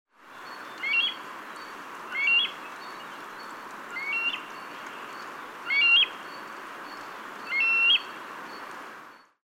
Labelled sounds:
Himalayan Monal (Lophophorus impejanus)
- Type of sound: call
- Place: Chopta, Kedarnath NP, Uttarakhand, India
- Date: 2019-04-18 07:30